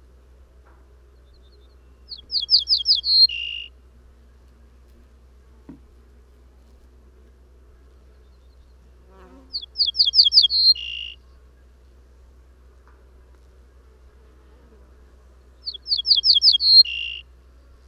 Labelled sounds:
Ortolan Bunting (Emberiza hortulana)
- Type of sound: song